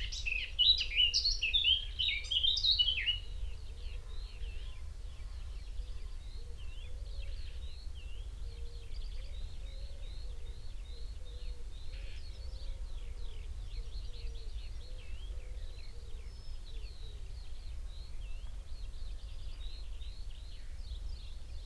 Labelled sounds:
Eurasian Blackcap (Sylvia atricapilla)
- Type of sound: song